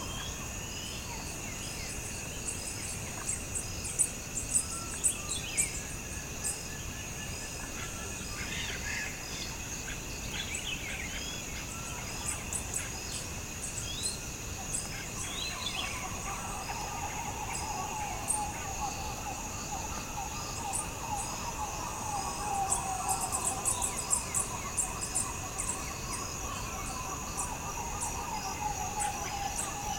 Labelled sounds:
Opal-crowned Tanager (Tangara callophrys)
- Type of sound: call
- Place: Floresta Estadual do Antimary - Sena Madureira, Acre, Brazil
- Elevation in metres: 200
- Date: 2017-11-16 07:30